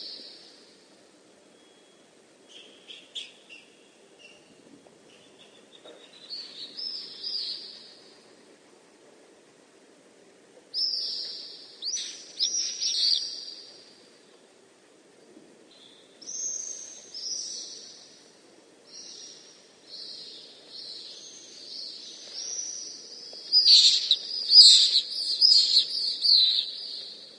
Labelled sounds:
Pallid Swift (Apus pallidus)
- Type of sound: flight call